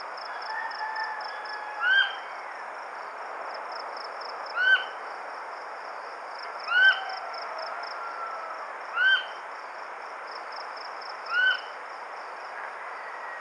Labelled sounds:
Simeulue Scops Owl (Otus umbra)
- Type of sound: call